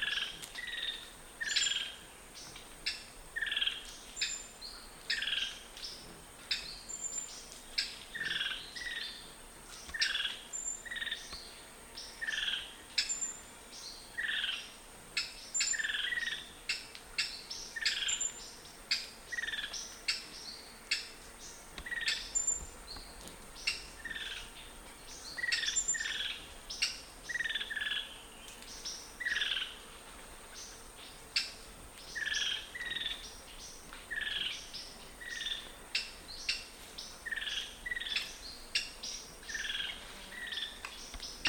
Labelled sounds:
Rusty-winged Antwren (Herpsilochmus frater)